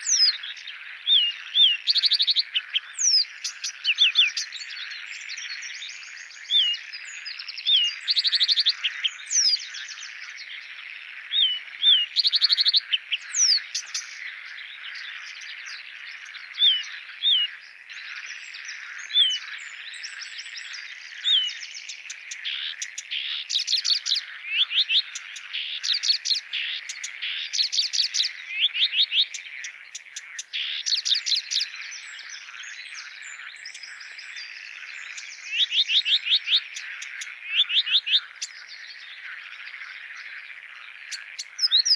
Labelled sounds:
Blyth's Reed Warbler (Acrocephalus dumetorum)